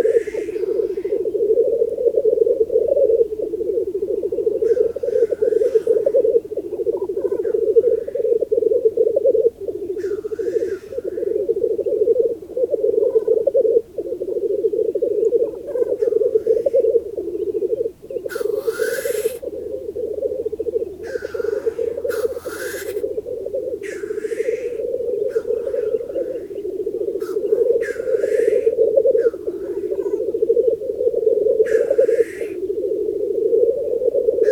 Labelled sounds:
Black Grouse (Lyrurus tetrix)
- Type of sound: song